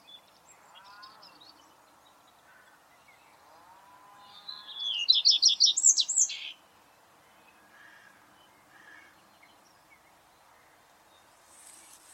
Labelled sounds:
Common Redstart (Phoenicurus phoenicurus)
- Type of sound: song